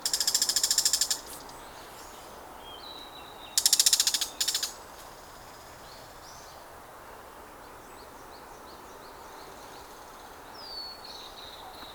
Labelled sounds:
Bull-headed Shrike (Lanius bucephalus)
- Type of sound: alarm call
- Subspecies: bucephalus
- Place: Wolpyeong-dong area, West Daejeon, South Korea
- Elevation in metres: 50
- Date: 2017-04-27 08:00
- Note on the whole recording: Pair near nest site